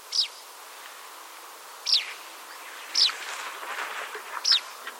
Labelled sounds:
Tawny Pipit (Anthus campestris)
- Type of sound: flight call
- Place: Maashorst - Brobbelbies, Netherlands
- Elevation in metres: 20
- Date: 2017-08-25 09:18
- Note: Tawny Pipit flight calls by an individual passing the migration station Brobbelbies North in the Netherlands. A second Tawny Pipit apparently was present behind the station, since the individual of the recording joined and the 2 individuals were calling together (on other recordings uploaded)